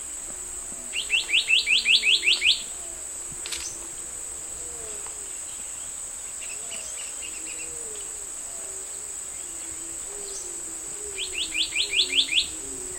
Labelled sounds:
Moluccan Flycatcher (Myiagra galeata)
- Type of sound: song
- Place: Weda, Central Halmahera, North Maluku, Indonesia
- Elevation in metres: 200
- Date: 2013-09-16 10:30